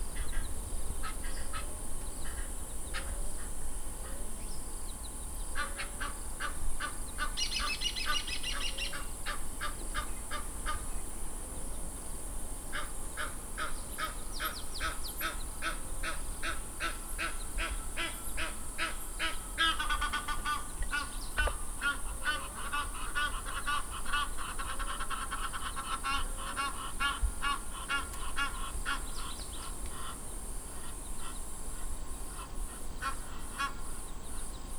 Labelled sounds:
Egyptian Goose (Alopochen aegyptiaca)
- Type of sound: call
- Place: Mpala Safari Lodge, South Africa
- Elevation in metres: 360
- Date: 2018-11-05 21:30